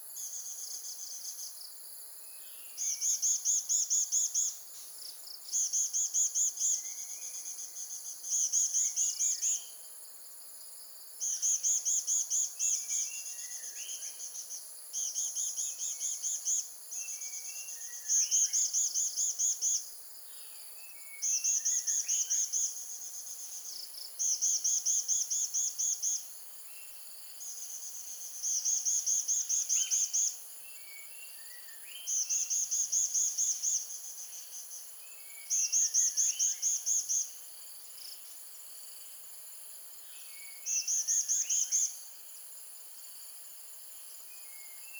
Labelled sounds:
Rufescent Prinia (Prinia rufescens)
- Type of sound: call